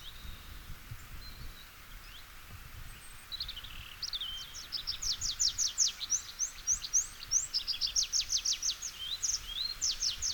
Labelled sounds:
Tree Pipit (Anthus trivialis)
- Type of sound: song